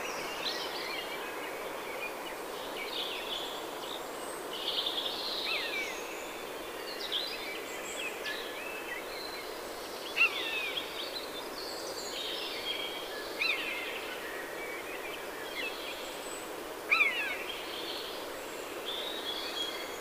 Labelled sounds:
Common Buzzard (Buteo buteo)